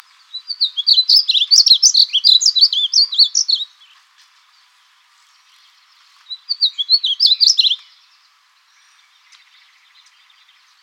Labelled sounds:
Painted Bunting (Passerina ciris)
- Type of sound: song
- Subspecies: pallidior
- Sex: male
- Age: adult
- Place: Brackettville, Kinney County, Texas, United States
- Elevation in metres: 550
- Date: 2020-07-05 06:47